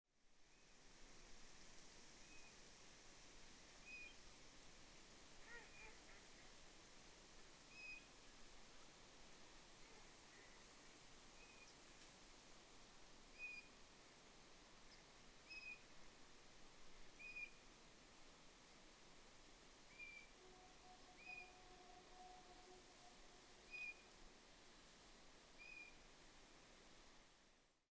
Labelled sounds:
European Golden Plover (Pluvialis apricaria)
- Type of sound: call, flight call
- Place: Akcja Siemianowka Bird Ringing Station (near Siemianowka), Podlaskie Voivodeship, Poland
- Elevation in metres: 150
- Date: 2020-10-26 06:00